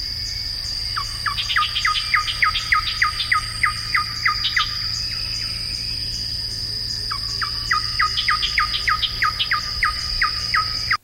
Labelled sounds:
Bold-striped Tit-Babbler (Mixornis bornensis)
- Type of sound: song